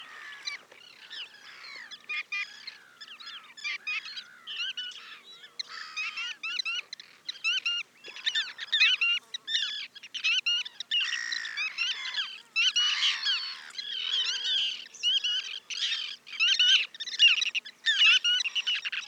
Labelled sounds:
Bar-tailed Godwit (Limosa lapponica)
- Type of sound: call
- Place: Durgun, Khovd, Mongolia
- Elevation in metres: 1200
- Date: 2022-09-03 09:00